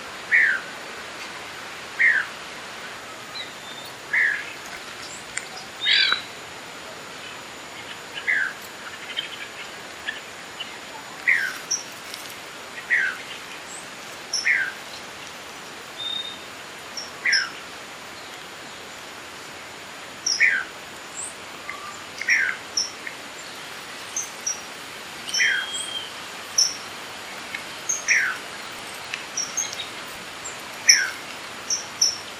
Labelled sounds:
Olivaceous Elaenia (Elaenia mesoleuca)
- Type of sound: song